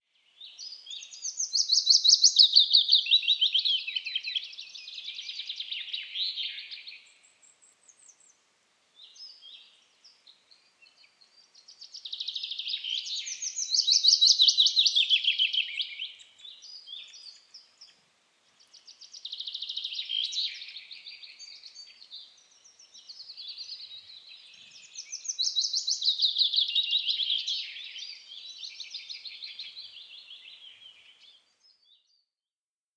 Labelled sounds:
Willow Warbler (Phylloscopus trochilus)
- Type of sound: song
- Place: Vindeln, Vindeln Municipality, Västerbottens län, Sweden
- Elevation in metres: 170
- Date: 2021-05-24 12:00